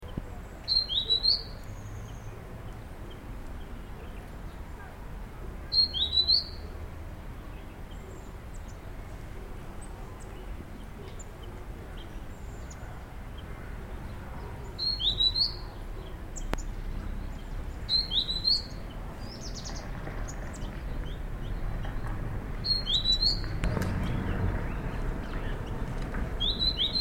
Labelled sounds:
Grey-headed Canary-flycatcher (Culicicapa ceylonensis)
- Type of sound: call
- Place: Sarahan, Shimla, Himachal Pradesh, India
- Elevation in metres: 2200
- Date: 2013-03-18 11:00